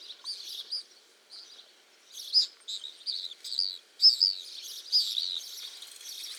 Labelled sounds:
Pacific Swift (Apus pacificus)
- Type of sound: call, flight call
- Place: Kabansk, Kabansky District, Buryatiya Republits, Russian Federation
- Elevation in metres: 460
- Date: 2019-06-21 05:00